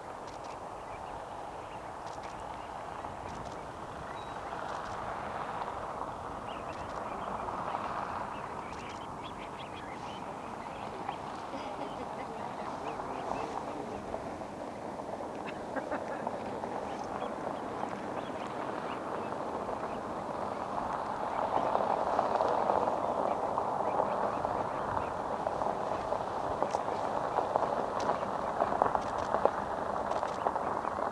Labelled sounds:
Dunlin (Calidris alpina)